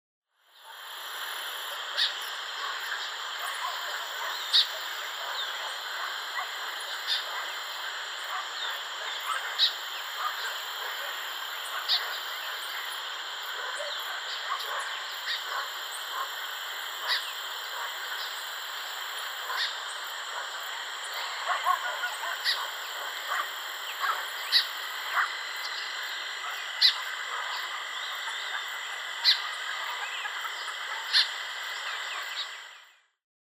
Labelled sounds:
Crimson-backed Tanager (Ramphocelus dimidiatus)
- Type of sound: song
- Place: Posada Turistica Kenisha, Martinica parte baja, Ibagué, Tolima, Colombia
- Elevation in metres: 1200
- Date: 2017-06-13 16:17